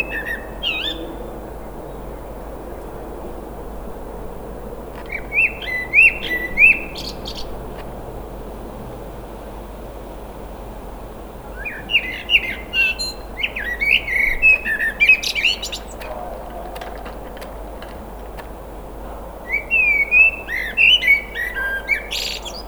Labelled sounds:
Common Blackbird (Turdus merula)
- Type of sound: song